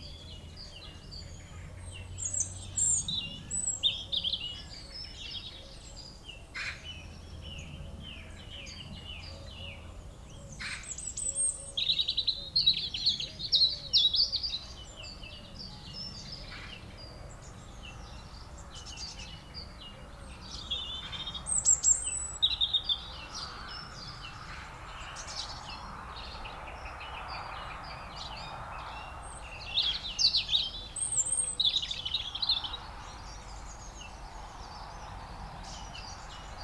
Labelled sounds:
European Robin (Erithacus rubecula)
- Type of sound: song